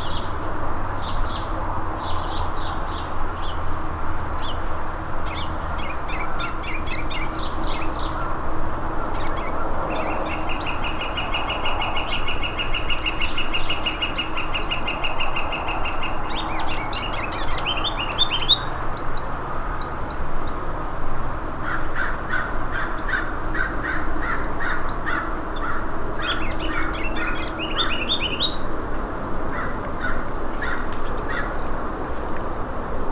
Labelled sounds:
Ruby-crowned Kinglet (Corthylio calendula)
- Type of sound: song